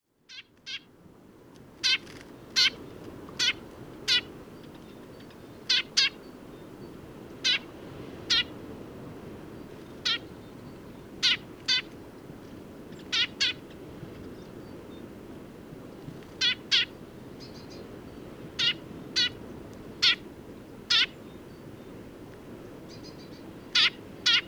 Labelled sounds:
Eurasian Tree Sparrow (Passer montanus)
- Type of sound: call
- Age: adult
- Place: Landsort, Nynäshamn Municipality, Stockholms län, Sweden
- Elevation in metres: 10
- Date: 2023-03-19 12:00
- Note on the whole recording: Single bird calling from cover